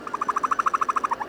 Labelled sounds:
Common Ostrich (Struthio camelus)
- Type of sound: call
- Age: juvenile
- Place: Valley Mills, Bosque County, Texas, United States
- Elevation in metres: 200
- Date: 2020-07-01 15:30